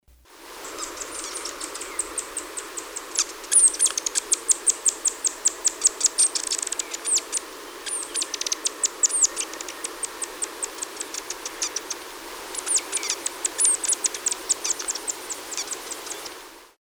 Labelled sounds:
Buff-winged Starfrontlet (Coeligena lutetiae)
- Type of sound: call
- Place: Pichincha: Yanacocha, Volcán Pichincha, Ecuador
- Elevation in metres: 3500